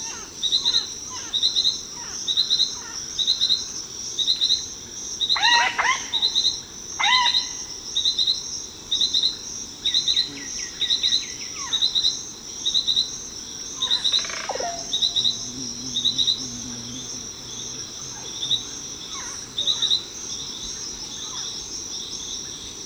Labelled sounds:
Olive Oropendola (Psarocolius bifasciatus)